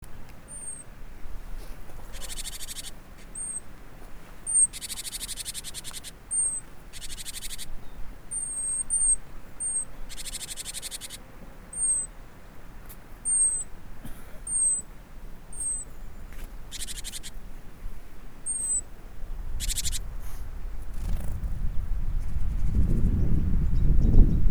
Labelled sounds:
Great Tit (Parus major)
- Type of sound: alarm call
- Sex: male
- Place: Lerik, Ardabil Province, Azerbaijan
- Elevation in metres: 2200
- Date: 2019-04-10 09:00